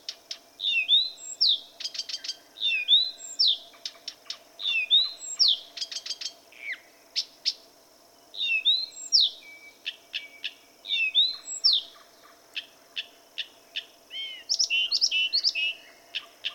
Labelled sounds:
Blyth's Reed Warbler (Acrocephalus dumetorum)